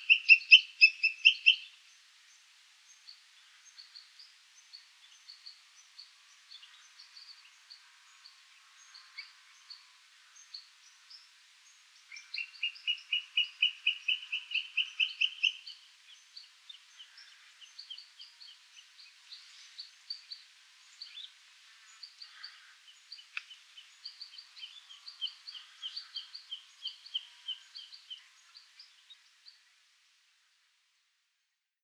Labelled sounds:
Booted Eagle (Hieraaetus pennatus)
- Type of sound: call